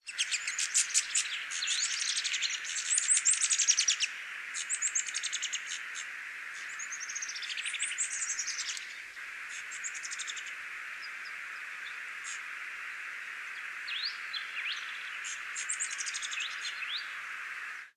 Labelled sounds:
Tyrian Metaltail (Metallura tyrianthina)
- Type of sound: chasing call
- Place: Apaya-Andamarca road, Junín, Peru
- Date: 2008-08-06 07:30
- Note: ID certainty 95%. (Archiv. tape 538 side A track 18 seq. A)